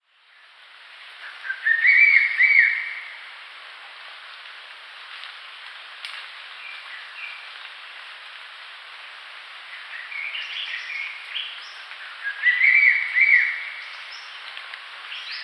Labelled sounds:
Crested Serpent Eagle (Spilornis cheela)
- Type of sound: call
- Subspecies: palawanensis
- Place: Cayulo Streamside Trail, near Puerto Princesa, Palawan, MIMAROPA, Philippines
- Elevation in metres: 30
- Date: 2024-03-20 08:44